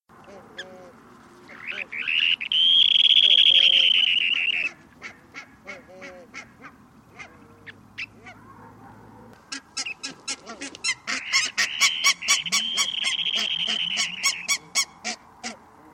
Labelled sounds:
Dunlin (Calidris alpina)
- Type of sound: song
- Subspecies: arctica
- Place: Longyearbyen, Svalbard, Norway
- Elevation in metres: 20
- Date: 2014-06-01 07:30